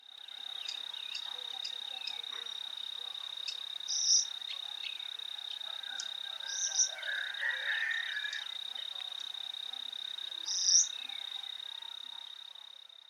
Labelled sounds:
Baikal Bush Warbler (Locustella davidi)
- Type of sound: call, song
- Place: Nam Beng, Muang Xay, Oudomxay, Laos
- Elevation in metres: 650
- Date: 2024-04-02 06:45